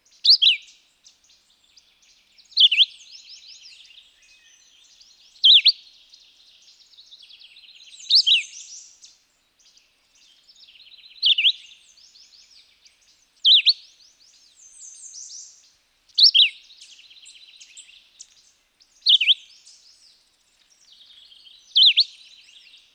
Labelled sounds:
Philadelphia Vireo (Vireo philadelphicus)
- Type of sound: song